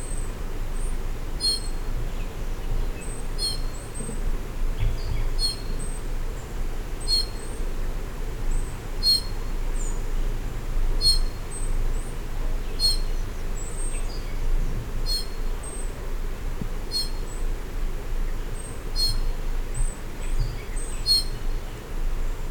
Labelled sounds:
Brown-backed Solitaire (Myadestes occidentalis)